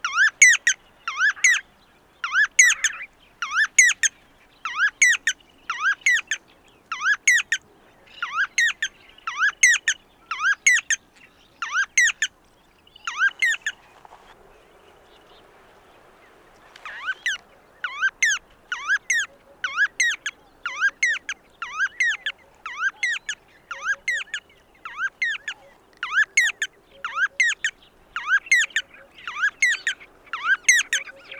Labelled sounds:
D'Arnaud's Barbet (Trachyphonus darnaudii)
- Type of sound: song